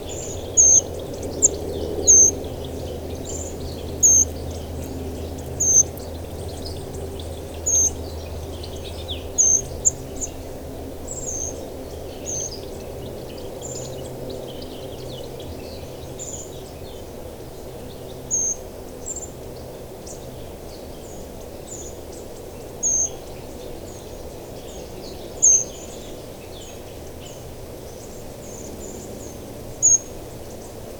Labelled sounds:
Brown Creeper (Certhia americana)
- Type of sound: call
- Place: Parque las maravillas, Topilejo, Mexico
- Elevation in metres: 2900
- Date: 2021-01-23 07:00
- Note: Mic parabólico MA1Len 13" en Tascam DR 40x